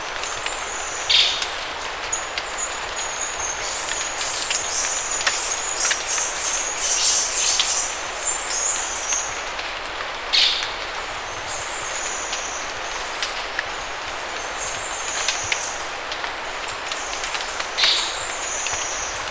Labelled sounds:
Streak-capped Treehunter (Thripadectes virgaticeps)
- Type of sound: call
- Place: Mindo Loma, Pichincha, Ecuador
- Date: 2006-02-26 08:00
- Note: ID certainty 90%. (Archiv. tape 195 side A track 47 seq. A)